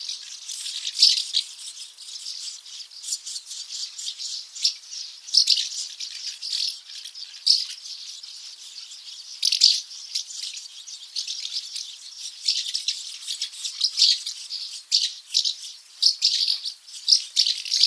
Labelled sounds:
Common House Martin (Delichon urbicum)